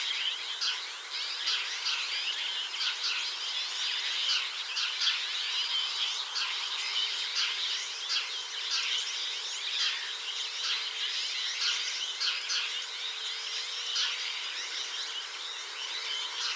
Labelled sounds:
Twite (Linaria flavirostris)